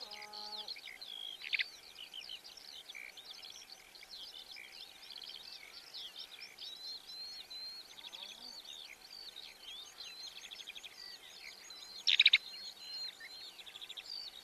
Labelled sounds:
Eurasian Skylark (Alauda arvensis)